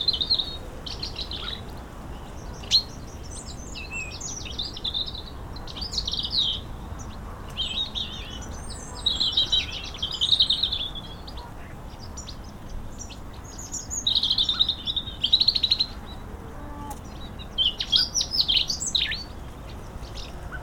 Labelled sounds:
European Robin (Erithacus rubecula)